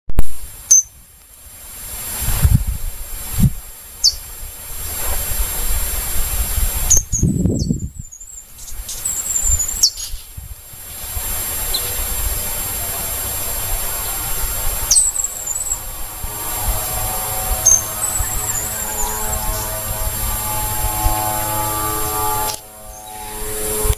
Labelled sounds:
Green-backed Firecrown (Sephanoides sephaniodes)
- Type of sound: flight call
- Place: Mahuida, La Reina, Santiago, Chile
- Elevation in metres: 800
- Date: 2007-04-17 12:30